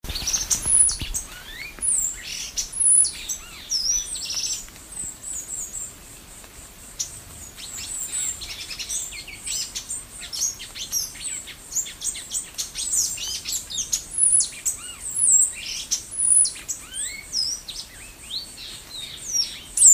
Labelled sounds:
Black-goggled Tanager (Trichothraupis melanops)
- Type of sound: song
- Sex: male
- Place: Parque Provincial Cruce Caballero, San Pedro, Misiones, Argentina
- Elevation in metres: 650
- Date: 2016-11-29 10:00
- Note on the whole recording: About 20ft up a small tree within Araucaria forest. Amplified with Audacity